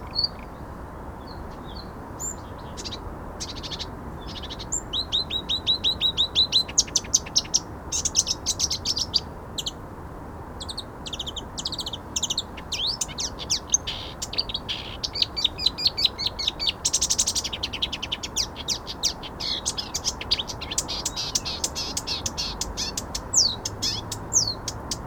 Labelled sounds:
Marsh Warbler (Acrocephalus palustris)
- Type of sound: song